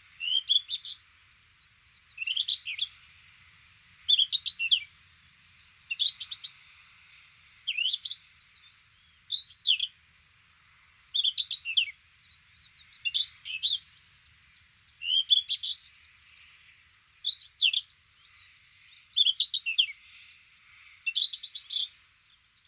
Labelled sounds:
Rufous-tailed Scrub Robin (Cercotrichas galactotes)
- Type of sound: song